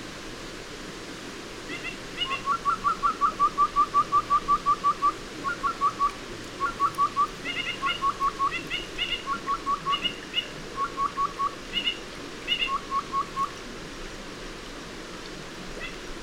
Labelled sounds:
White-spotted Flufftail (Sarothrura pulchra)